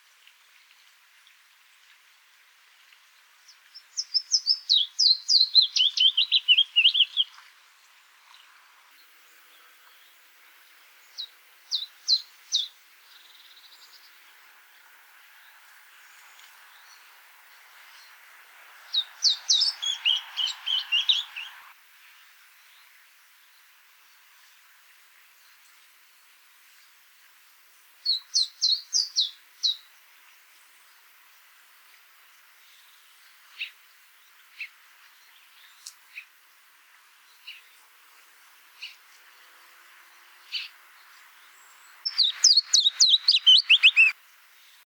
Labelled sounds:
Willow Warbler (Phylloscopus trochilus)
- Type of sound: song